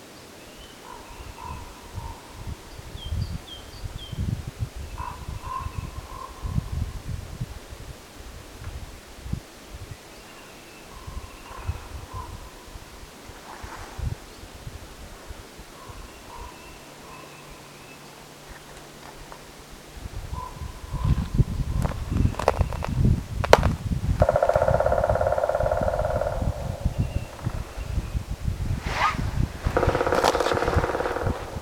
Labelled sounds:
Black Woodpecker (Dryocopus martius)